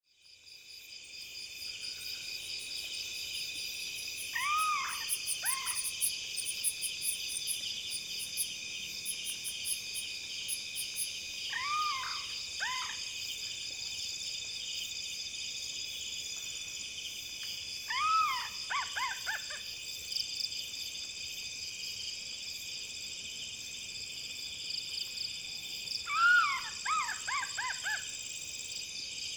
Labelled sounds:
Moluccan Owlet-nightjar (Aegotheles crinifrons)
- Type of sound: alarm call, song
- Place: Lolobata National Park, Binagara Halmahera, Indonesia
- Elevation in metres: 190
- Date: 2015-01-06 21:19